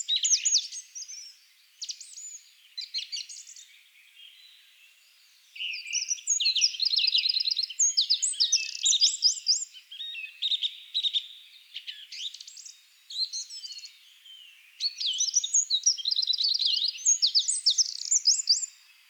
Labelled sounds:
Eurasian Wren (Troglodytes troglodytes)